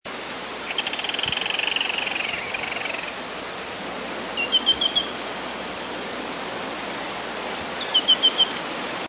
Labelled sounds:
Grey-breasted Crake (Laterallus exilis)
- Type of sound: call, song
- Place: Mata do Xanguá, Us. trapiche, Rio Formoso, Pernambuco, Brazil
- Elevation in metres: 30
- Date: 2006-11-25 17:00